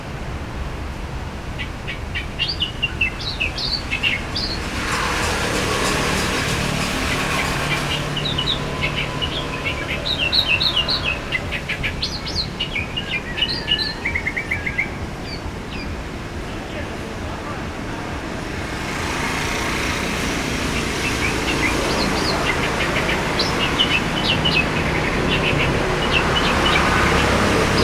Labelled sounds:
Nauru Reed Warbler (Acrocephalus rehsei)
- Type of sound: song
- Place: Orro Congregational Church, Aiwo, Nauru
- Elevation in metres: 10
- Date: 2017-02-24 11:30
- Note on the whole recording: Bird singing from center canopy of Plumeria tree in completely urban environment